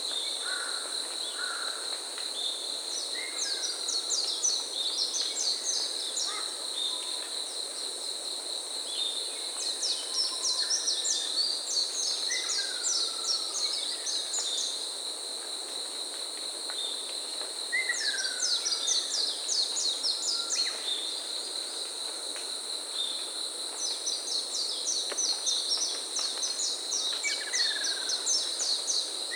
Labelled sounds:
Okinawa Robin (Larvivora namiyei)
- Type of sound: song